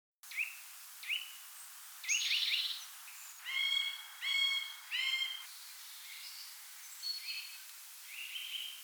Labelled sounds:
Middle Spotted Woodpecker (Dendrocoptes medius)
- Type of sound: song
- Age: adult
- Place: NSG Seeholz (near Dießen am Ammersee), Landsberg/L., Oberbayern, Bayern, Germany
- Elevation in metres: 550
- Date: 2021-02-14 11:38
- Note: the Middle Spooted Woodpecker still arn't very active, sing in big intervals, so I didn't get the complete strophe. Weather: sunny and frosty, - 10°C